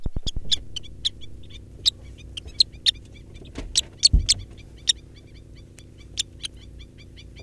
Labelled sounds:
Black-necked Stilt (Himantopus mexicanus)
- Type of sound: alarm call, hatchling or nestling
- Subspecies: mexicanus
- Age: adult, nestling
- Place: Salina, Sinaloa, Mexico
- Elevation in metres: 0
- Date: 2020-06-10 07:00
- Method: field recording, in the hand